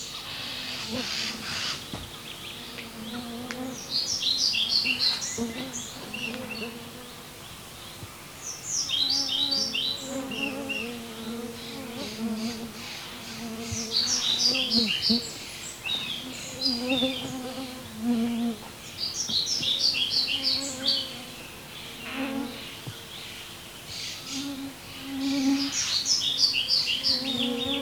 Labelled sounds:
European Pied Flycatcher (Ficedula hypoleuca)
- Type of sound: song